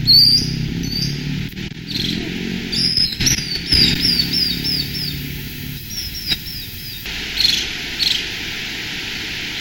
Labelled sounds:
Long-tailed Broadbill (Psarisomus dalhousiae)
- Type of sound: call, song
- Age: adult
- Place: Tapan Road, West Sumatra, Sumatra, Indonesia
- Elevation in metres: 1100
- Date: 2016-04-21 09:30
- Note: image Several birds moving about next to the road